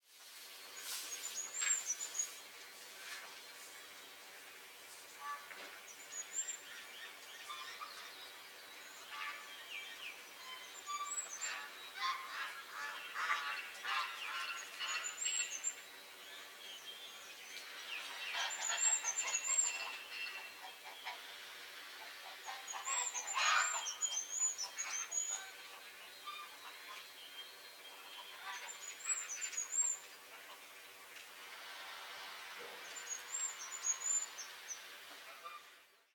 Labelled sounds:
Goldcrest (Regulus regulus)
- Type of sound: subsong
- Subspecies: tristis
- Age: adult
- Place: Zeravshon Nature Reserve, Jomboy District, Samarkand Province, Uzbekistan
- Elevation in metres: 750
- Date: 2024-02-15 09:30